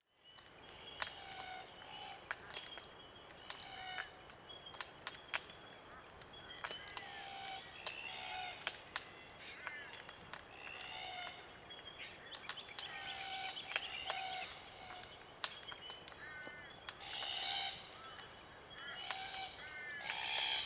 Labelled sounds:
Glossy Black Cockatoo (Calyptorhynchus lathami)
- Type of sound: call
- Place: Bellbrook, New South Wales, Australia
- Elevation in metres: 110
- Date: 2013-07-17 09:30